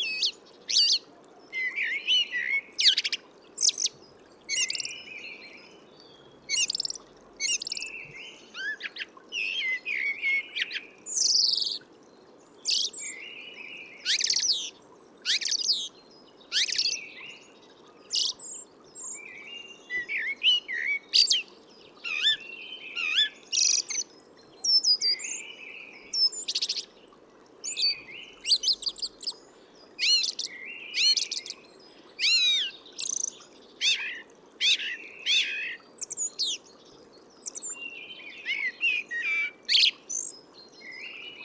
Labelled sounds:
Common Blackbird (Turdus merula)